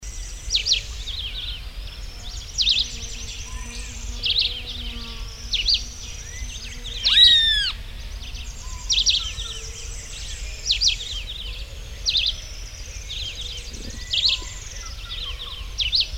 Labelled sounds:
Chivi Vireo (Vireo chivi)
- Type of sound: song
- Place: Santiago del Estero: Destacamento El Guayacán, PN Copo, Argentina
- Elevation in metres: 180
- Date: 2021-11-15 05:56